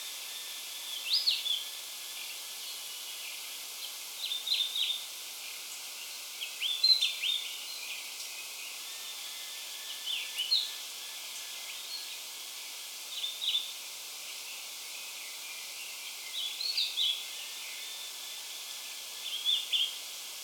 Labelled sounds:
Bianchi's Warbler (Phylloscopus valentini)
- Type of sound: song
- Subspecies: latouchei
- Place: 圣堂山风景区(SenTongSan Senic Area), Laibin, Guangxi, China
- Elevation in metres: 1700
- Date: 2022-07-27 12:01
- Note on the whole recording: Zoom F1 +sgh6 recorded Tipical song for the species, a bit far off but clear